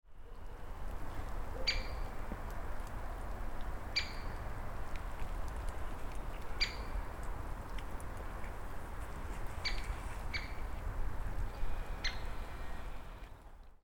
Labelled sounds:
Great Spotted Woodpecker (Dendrocopos major)
- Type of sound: call
- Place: Gmina Lipowiec Kościelny, mławski, mazowieckie, Poland
- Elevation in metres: 160
- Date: 2014-01-08 12:00